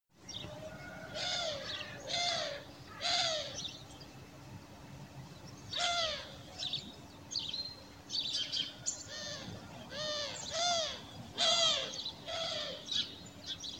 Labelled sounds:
Eurasian Collared Dove (Streptopelia decaocto)
- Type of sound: flight call
- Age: adult
- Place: Andrijevci (near Donji Andrijevci), Općina Donji Andrijevci, Brodsko-posavska županija, Croatia
- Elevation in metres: 90
- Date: 2021-10-23 08:00